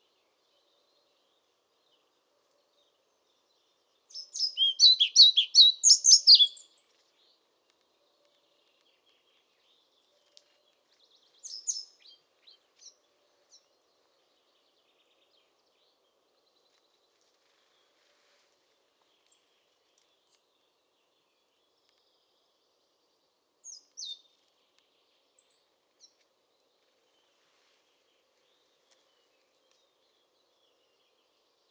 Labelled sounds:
European Pied Flycatcher (Ficedula hypoleuca)
- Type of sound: song